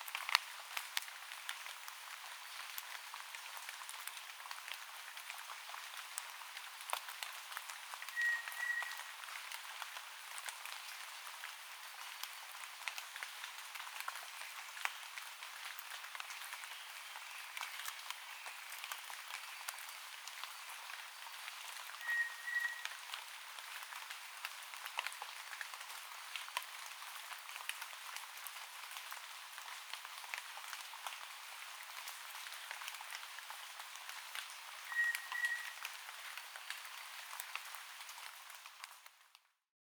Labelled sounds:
Rufous-breasted Antthrush (Formicarius rufipectus)
- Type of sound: song